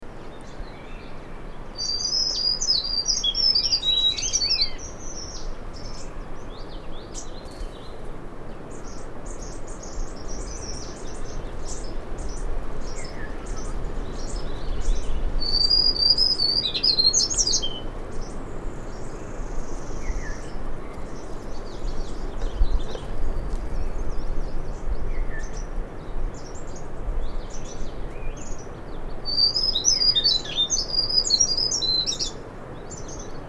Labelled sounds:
Himalayan Shortwing (Brachypteryx cruralis)
- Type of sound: song
- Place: Eaglenest Wildlife Sanctuary, Arunachal Pradesh, India
- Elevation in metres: 2800
- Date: 2012-04-22 11:40
- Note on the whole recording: Same bird as on XC100853. The bird singing was in brown plumage with a lot of rufous around the face